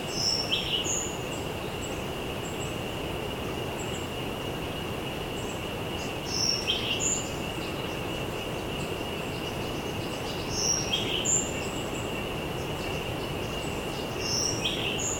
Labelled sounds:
Brown Thornbill (Acanthiza pusilla)
- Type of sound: song
- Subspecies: pusilla
- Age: adult
- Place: Wilsons Promontory, South Gippsland Shire, Victoria, Australia
- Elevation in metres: 30
- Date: 2020-03-08 08:00
- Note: - Modifications: Normalization to -6dB - In the undergrowth around the path of Lilly Pilly Gully walk. - Windy morning